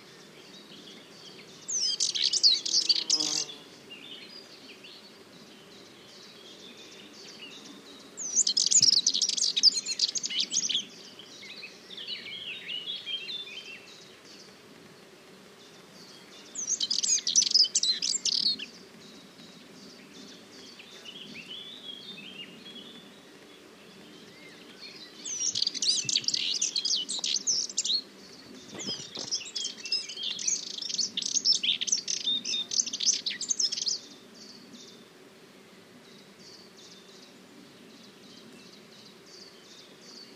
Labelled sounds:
Moltoni's Warbler (Curruca subalpina)
- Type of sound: song